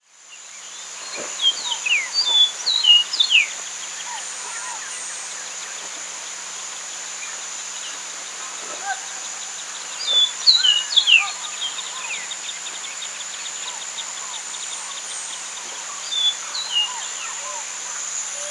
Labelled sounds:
Eastern Meadowlark (Sturnella magna)
- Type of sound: song
- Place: Finca La Bretaña, Vereda Guaracuara, San Luis de Palenque, Casanare, Colombia
- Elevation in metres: 190
- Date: 2012-07-09 07:30
- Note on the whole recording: Sabana.Reference:OHMJPLBB2011